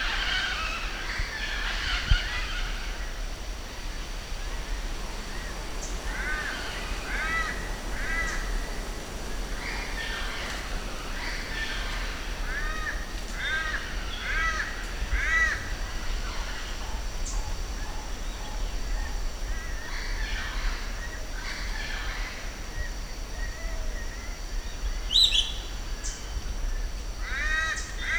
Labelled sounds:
Giant Kingbird (Tyrannus cubensis)